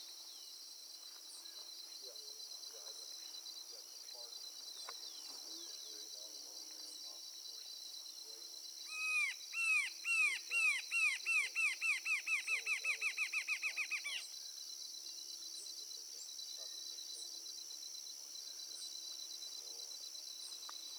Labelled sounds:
Rufous-capped Antshrike (Thamnophilus ruficapillus)
- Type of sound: song